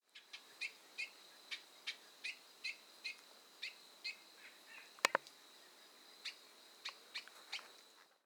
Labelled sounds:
Grand Comoro Brush Warbler (Nesillas brevicaudata)
- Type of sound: call, song
- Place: above Mvouni, Grand Comoro, Comoros
- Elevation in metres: 1300
- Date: 2012-11-08 11:00